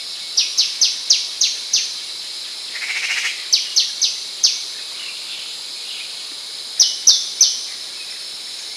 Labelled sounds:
Purple-naped Sunbird (Kurochkinegramma hypogrammicum)
- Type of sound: call
- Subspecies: hypogrammicum
- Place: Rainforest Discovery Center, Sepilok, Sabah, Borneo, Malaysia
- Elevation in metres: 20
- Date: 1982-12-05 11:15
- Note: One in middle storey at forest edge